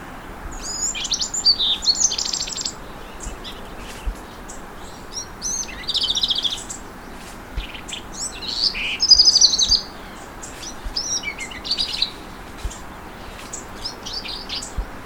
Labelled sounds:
Bewick's Wren (Thryomanes bewickii)